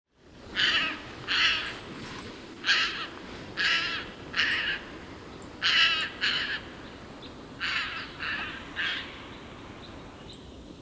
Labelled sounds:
Eurasian Jay (Garrulus glandarius)
- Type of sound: call
- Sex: male
- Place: Stange, Hedmark, Norway
- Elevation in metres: 150
- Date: 2019-09-20 14:28